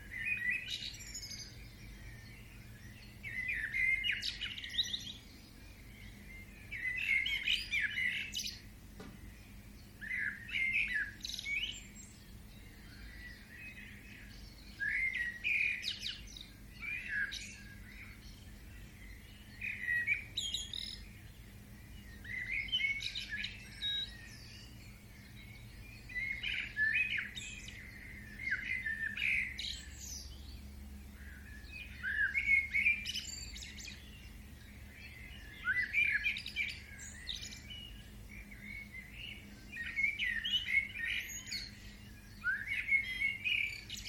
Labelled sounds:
Common Blackbird (Turdus merula)
- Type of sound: song